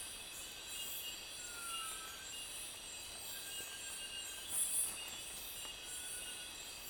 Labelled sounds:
Bornean Frogmouth (Batrachostomus mixtus)
- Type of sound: call
- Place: Paya Maga, Sarawak, Borneo, Malaysia
- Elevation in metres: 870
- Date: 2018-05-04 19:30